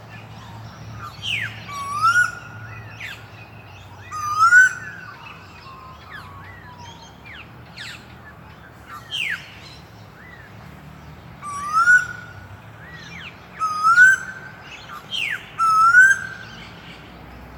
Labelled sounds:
Pacific Koel (Eudynamys orientalis)
- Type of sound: call
- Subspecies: cyanocephalus
- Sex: male
- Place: Bundaberg Central, Bundaberg Regional, Queensland, Australia
- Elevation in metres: 10
- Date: 2020-09-29 05:11